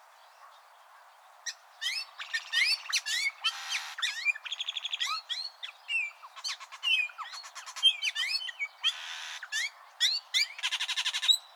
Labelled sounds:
Austral Blackbird (Curaeus curaeus)
- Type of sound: song